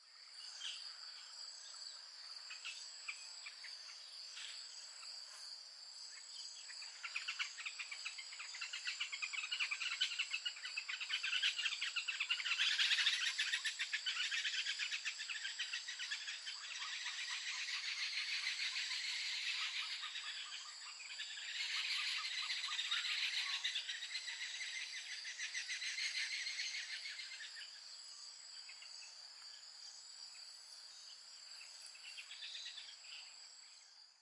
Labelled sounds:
Brown Babbler (Turdoides plebejus)
- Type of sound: song
- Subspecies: platycirca
- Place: Station de recherche de SOTUBA, Bamako, Mali
- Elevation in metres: 320
- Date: 2015-10-03 09:00
- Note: 3-5 birds calling, then moving further away